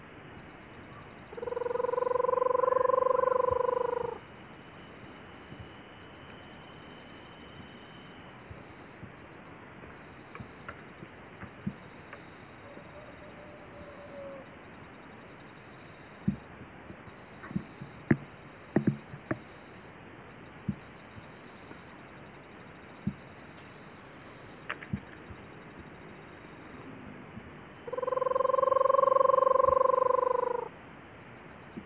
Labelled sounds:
West Peruvian Screech Owl (Megascops roboratus)
- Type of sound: song
- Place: Quebrada Frejolillo - Piura, Peru
- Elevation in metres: 500
- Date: 2015-07-07 05:00